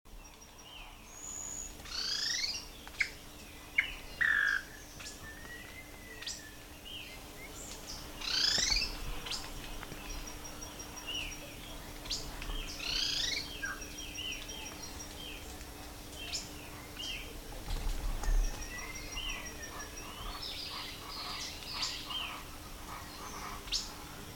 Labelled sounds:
Black-tailed Myiobius (Myiobius atricaudus)